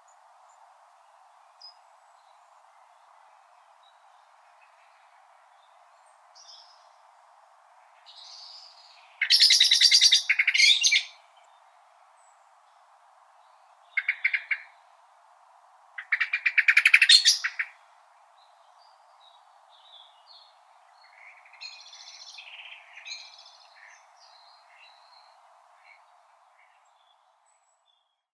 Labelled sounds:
Common Blackbird (Turdus merula)
- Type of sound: call